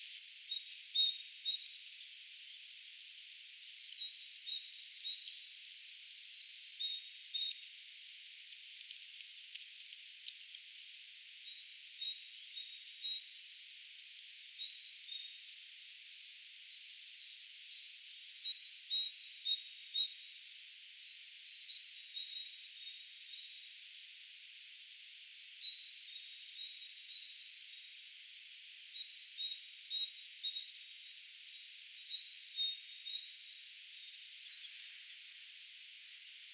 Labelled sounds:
Great Tit (Parus major)
- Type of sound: song
- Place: Siebentischwald, Augsburg, Bavarian Swabia, Bavaria(katta 1), Germany
- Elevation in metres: 500
- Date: 2016-02-09 11:00